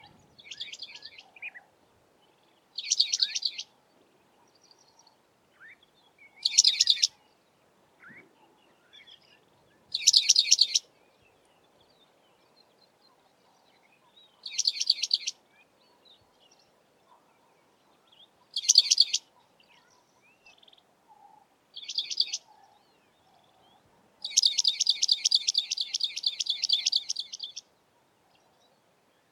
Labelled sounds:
African Pipit (Anthus cinnamomeus)
- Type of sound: flight call, song
- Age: adult
- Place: Aberdeen Plain (near Noagashoogte), Western District, Eastern Cape, South Africa
- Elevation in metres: 480
- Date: 2022-08-10 07:00
- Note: African Pipit heard singing and doing the longer flight display call at the end of this clip in the early morning before sunrise on a warm, calm winter's morning